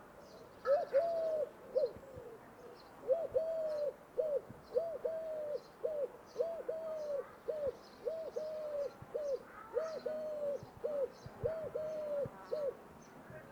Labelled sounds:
Eurasian Collared Dove (Streptopelia decaocto)
- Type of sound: song
- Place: Plouhinec, France
- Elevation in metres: 20
- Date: 2012-07-23 12:00